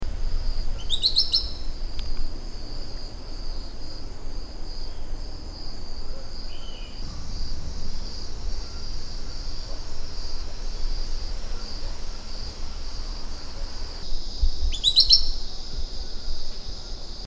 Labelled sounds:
Tiny Hawk (Accipiter superciliosus)
- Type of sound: song
- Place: Porto Velho, Rondônia, Brazil
- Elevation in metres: 120
- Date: 2015-08-07 16:30